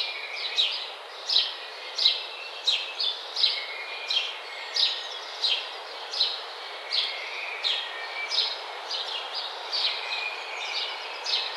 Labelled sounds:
House Sparrow (Passer domesticus)
- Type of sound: song